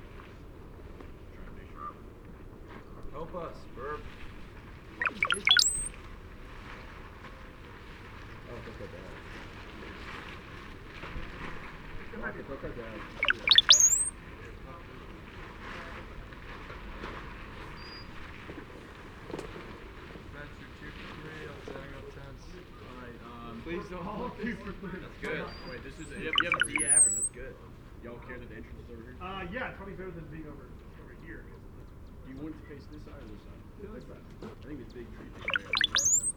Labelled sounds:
Brown-headed Cowbird (Molothrus ater)
- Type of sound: song